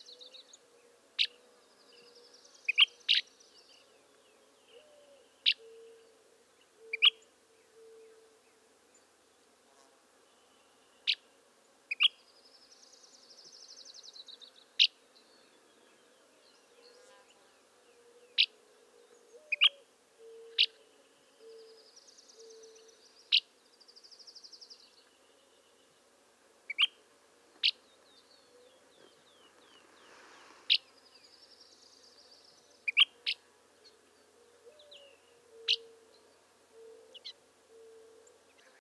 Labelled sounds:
American Grey Flycatcher (Empidonax wrightii)
- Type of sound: call